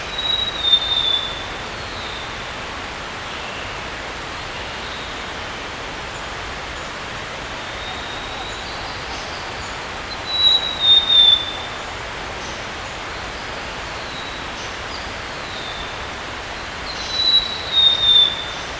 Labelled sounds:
Swynnerton's Robin (Swynnertonia swynnertoni)
- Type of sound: song
- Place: Ndundulu, Udzungwa Mts, Iringa Region, Tanzania
- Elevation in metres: 1520
- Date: 1991-07-30 07:00